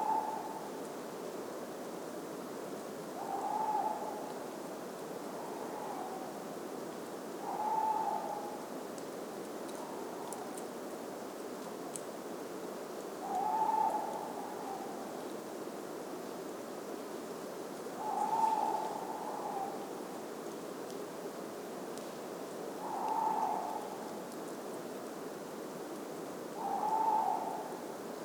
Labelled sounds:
Tawny Owl (Strix aluco)
- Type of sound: song